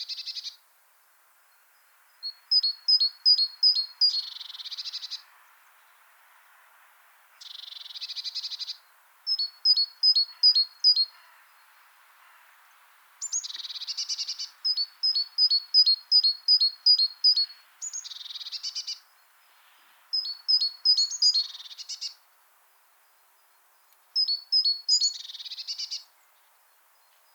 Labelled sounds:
Great Tit (Parus major)
- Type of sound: song